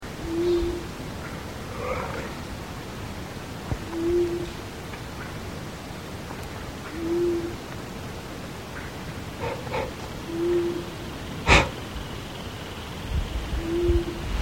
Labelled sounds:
White-throated Quail-Dove (Zentrygon frenata)
- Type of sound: song
- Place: Apa Apa, near Chulumani, La Paz, Bolivia
- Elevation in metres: 2000
- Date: 1996-12-19 8:23
- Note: Certainty: 90%. At 2350 m